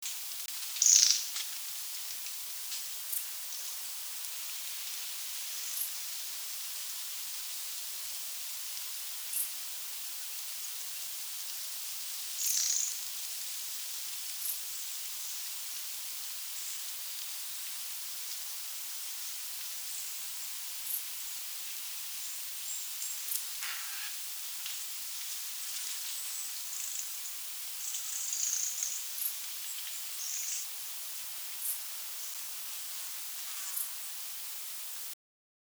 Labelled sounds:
Mistle Thrush (Turdus viscivorus)
- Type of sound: alarm call, flight call
- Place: Hagenheimer Wald, Hofstetten, near Landsberg, Oberbayern, Bayern, Germany
- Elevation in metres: 700
- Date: 2015-08-27 09:11
- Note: in a mixed forest, breeding arel of mistle Thrushs